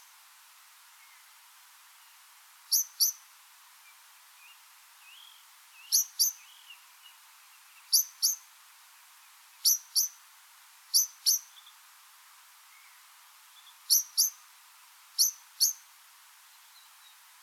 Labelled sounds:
Common Blackbird (Turdus merula)